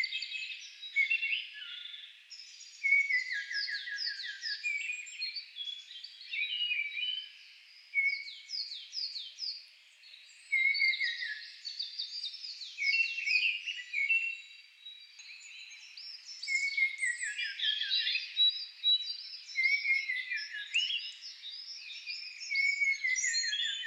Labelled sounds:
Mistle Thrush (Turdus viscivorus)